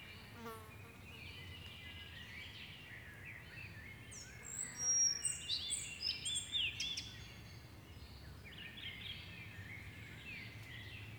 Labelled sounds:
Collared Flycatcher (Ficedula albicollis)
- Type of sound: song